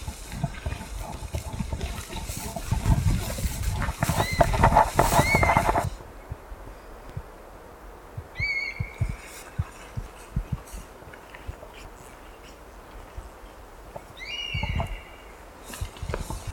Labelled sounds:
European Honey Buzzard (Pernis apivorus)
- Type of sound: alarm call